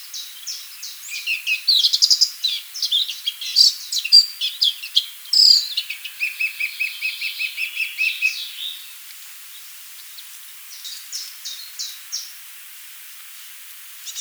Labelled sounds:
Eurasian Blackcap (Sylvia atricapilla)